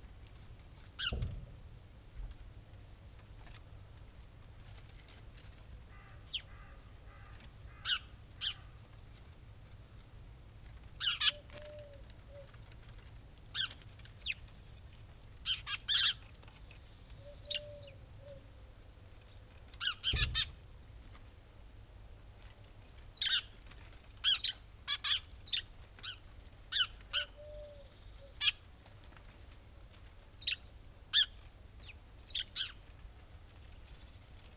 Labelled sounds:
House Sparrow (Passer domesticus)
- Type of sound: call